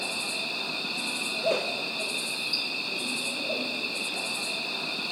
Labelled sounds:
Mottled Owl (Strix virgata)
- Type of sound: song
- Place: Panama Reserva Forestal De Fortuna, Gualaca, Chiriqui, Panama
- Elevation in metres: 1200
- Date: 2012-08-25 05:30